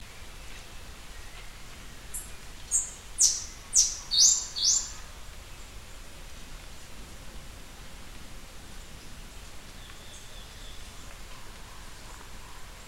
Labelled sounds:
Rusty-crowned Ground Sparrow (Melozone kieneri)
- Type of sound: song
- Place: Cerro de San Juan, Nayarit, Mexico
- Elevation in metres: 1000
- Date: 2002-03-30 08:00
- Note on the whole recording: ID certainty 100%. (Archiv. tape 144 side A track 23 seq. A)